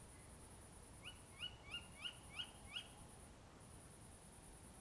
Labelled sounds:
Tawny Owl (Strix aluco)
- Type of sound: call
- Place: Gmina Milicz (near Wrocławice), milicki, Województwo dolnośląskie, Poland
- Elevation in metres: 110
- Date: 2019-08-28 02:00
- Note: Edge of the small village. Bird in tree avenue. Recorder Zoom H1